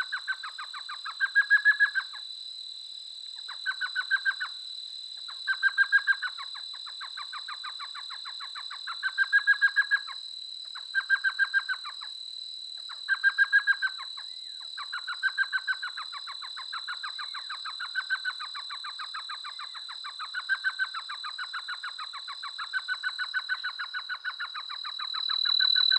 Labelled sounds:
Elf Owl (Micrathene whitneyi)